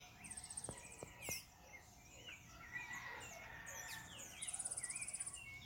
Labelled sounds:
Yellow-faced Grassquit (Tiaris olivaceus)
- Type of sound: song
- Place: Burunga, Arraiján, Panamá, Panama
- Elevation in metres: 90
- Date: 2020-05-09 09:30